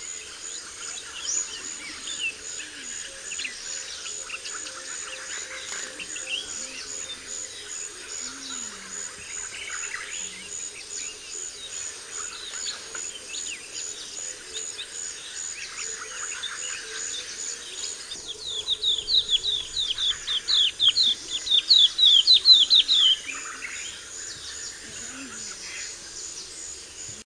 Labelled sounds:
Northern Yellow White-eye (Zosterops senegalensis)